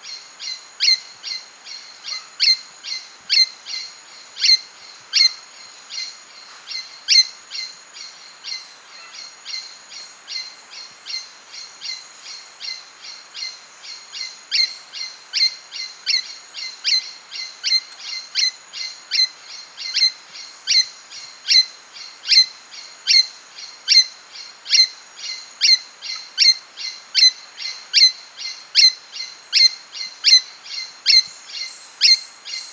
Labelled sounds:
Green Hermit (Phaethornis guy)
- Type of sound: song